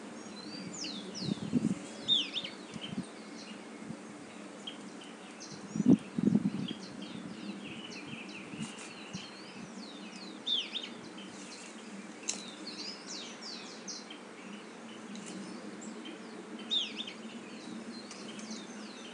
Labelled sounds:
Small-billed Elaenia (Elaenia parvirostris)
- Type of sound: song
- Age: adult
- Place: Departamento de Río Negro, Uruguay
- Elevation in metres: 10
- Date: 2019-10-22 10:00